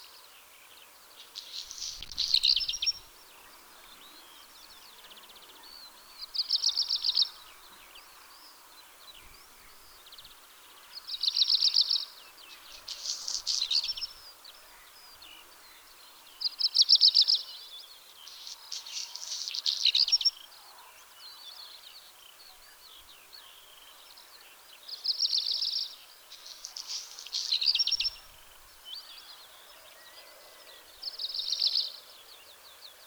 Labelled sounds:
Black Redstart (Phoenicurus ochruros)
- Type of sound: song